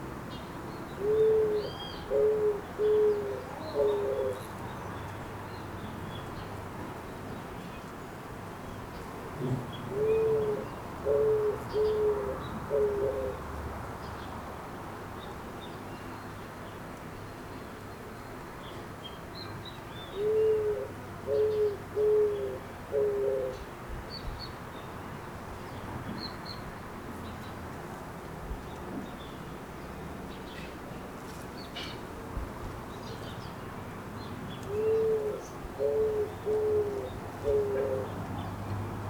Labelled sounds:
Eared Dove (Zenaida auriculata)
- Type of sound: song
- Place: Brotas, Brotas, São Paulo, Brazil
- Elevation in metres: 650
- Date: 2019-04-21 07:00